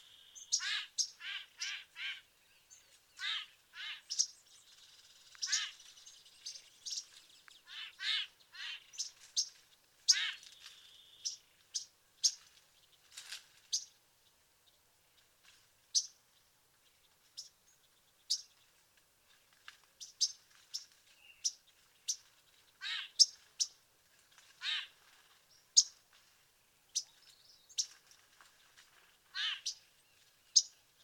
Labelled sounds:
Black-vented Oriole (Icterus wagleri)
- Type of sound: call